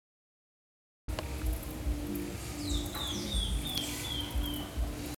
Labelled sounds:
Dusky-capped Woodcreeper (Lepidocolaptes fuscicapillus)
- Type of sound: song
- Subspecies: layardi
- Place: Cametá, Pará, Brazil
- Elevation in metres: 10
- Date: 2019-06-09 13:00